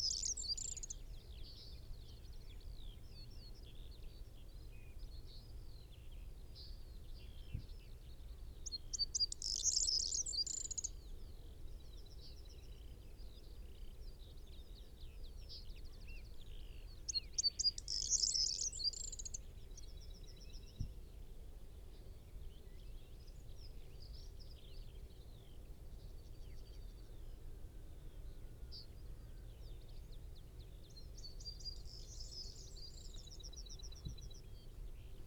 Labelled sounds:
Corn Bunting (Emberiza calandra)
- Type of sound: song